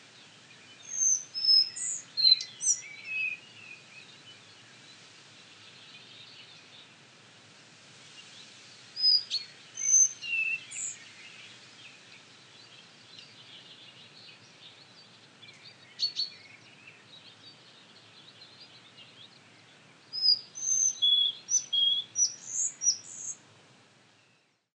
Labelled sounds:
Collared Flycatcher (Ficedula albicollis)
- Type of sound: song